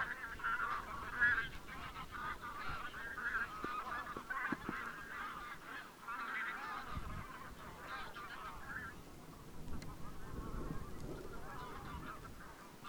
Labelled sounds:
Taiga Bean Goose (Anser fabalis)
- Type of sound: call